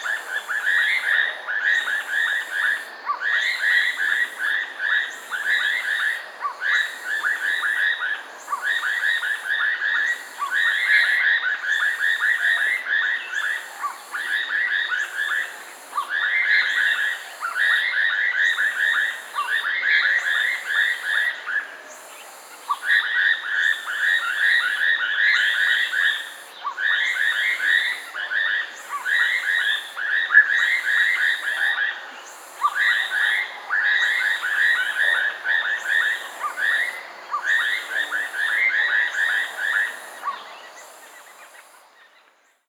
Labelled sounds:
Striated Laughingthrush (Grammatoptila striata)
- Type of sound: call